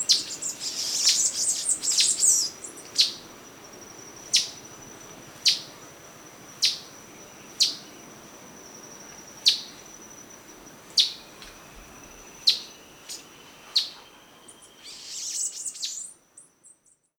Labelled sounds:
Ruby-crowned Tanager (Tachyphonus coronatus)
- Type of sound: call